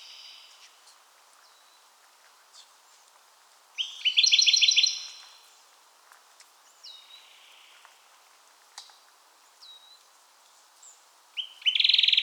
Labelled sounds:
Radde's Warbler (Phylloscopus schwarzi)
- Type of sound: song